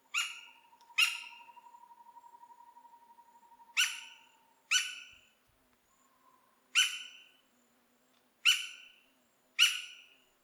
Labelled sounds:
Greater Yellownape (Chrysophlegma flavinucha)